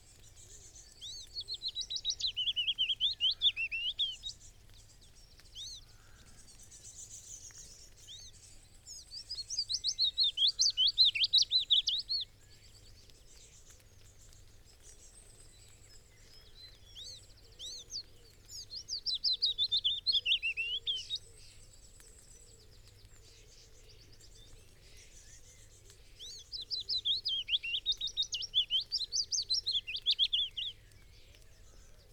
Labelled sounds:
Willow Warbler (Phylloscopus trochilus)